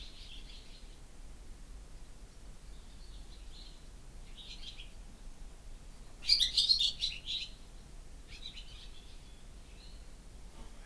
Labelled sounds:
Barn Swallow (Hirundo rustica)
- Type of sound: call